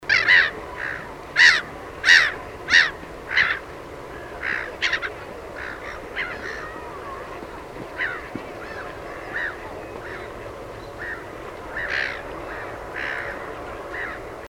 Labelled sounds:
Black-headed Gull (Chroicocephalus ridibundus)
- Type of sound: flight call
- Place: Warszawa (near Warsaw), Warszawa, Masovian Voivodeship, Poland
- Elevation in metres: 80
- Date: 2013-04-06 17:00